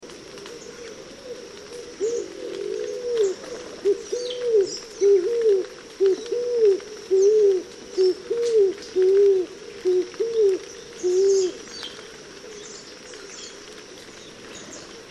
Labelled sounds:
Red-bellied Fruit Dove (Ptilinopus greyi)
- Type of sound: song
- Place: Ouvea, New Caledonia, France
- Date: 2009-06-30